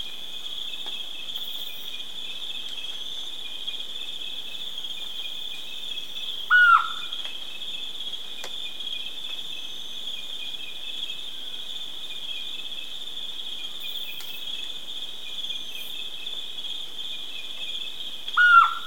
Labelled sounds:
Sao Tome Scops Owl (Otus hartlaubi)